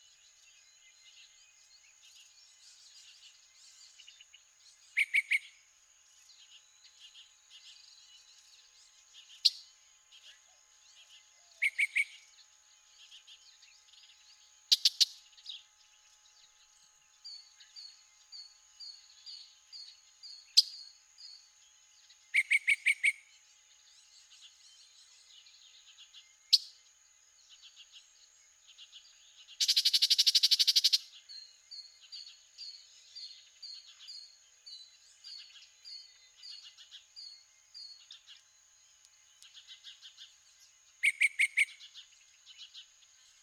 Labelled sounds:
Yellow-breasted Chat (Icteria virens)
- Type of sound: song